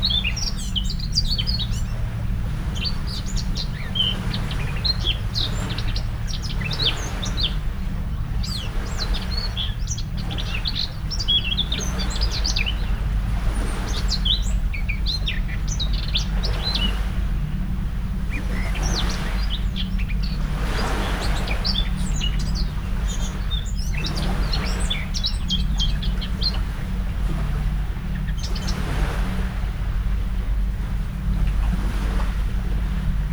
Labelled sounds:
Garden Warbler (Sylvia borin)
- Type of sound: song